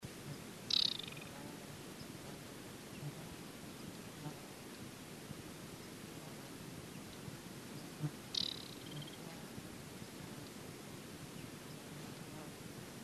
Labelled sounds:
Aquatic Warbler (Acrocephalus paludicola)
- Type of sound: song
- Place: Poland Budy, Poland
- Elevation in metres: 105
- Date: 1988-06-29